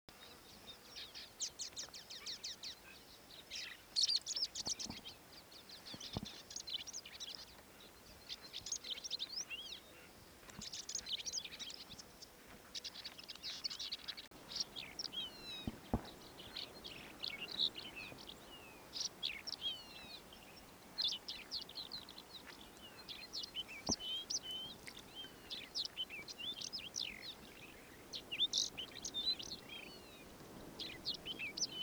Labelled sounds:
Melodious Lark (Mirafra cheniana)
- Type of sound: call
- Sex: male
- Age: adult
- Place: Grassland near Kaalspruit, Leeuberg, Bloemfontein, South Africa
- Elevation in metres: 1400
- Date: 2023-12-22 08:30